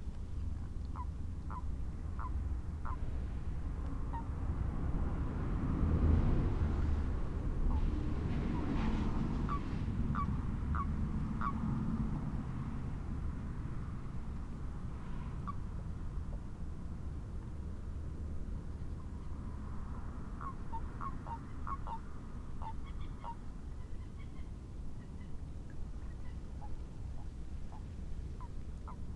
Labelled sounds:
Common Toad (Bufo bufo)
- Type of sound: advertisement call